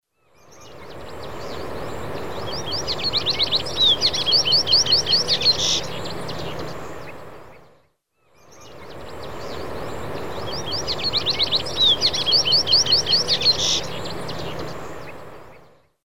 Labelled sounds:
Variable Seedeater (Sporophila corvina)
- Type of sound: song
- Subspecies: ophthalmica
- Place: Manabí: Shrimp Ponds near Pedernales, Ecuador
- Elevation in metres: 5
- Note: Moore et al. 2013: Bird Sounds of Ecuador DVD Looped one time